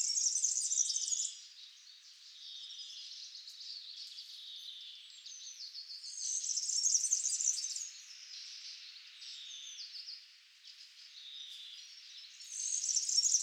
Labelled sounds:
European Serin (Serinus serinus)
- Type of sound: song